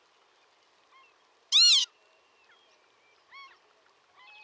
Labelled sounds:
Northern Lapwing (Vanellus vanellus)
- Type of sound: alarm call
- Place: Matsalu National Park, Ridala Parish, Läänemaa, Estonia
- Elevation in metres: 0
- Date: 2020-07-09 08:30